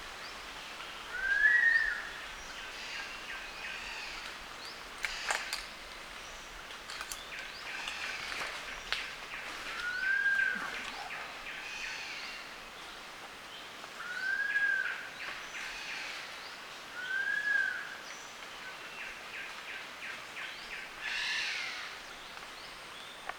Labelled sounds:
Crested Serpent Eagle (Spilornis cheela)
- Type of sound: call